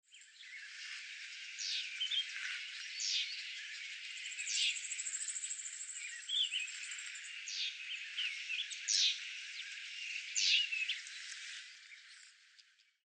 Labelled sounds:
Green-backed Honeybird (Prodotiscus zambesiae)
- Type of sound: call, flight call
- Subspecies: ellenbecki
- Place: Kapenguria Road, Lower Kabete, Nairobi, Kenya
- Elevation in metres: 1800
- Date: 2015-10-23 18:15